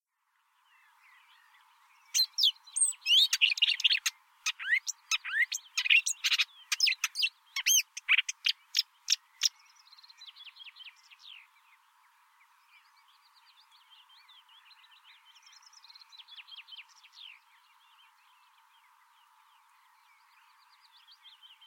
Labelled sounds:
Marsh Warbler (Acrocephalus palustris)
- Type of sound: song
- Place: Angelteich-Nord Ruesdorfer Moor, Heide, Schleswig-Holstein, Germany
- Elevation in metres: 0
- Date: 2013-05-30 05:34
- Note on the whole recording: Sound was trapped near a pond surrounded by shrubs, trees and meadows in former bogland. Thanks to Herman van der Meer for adding most background species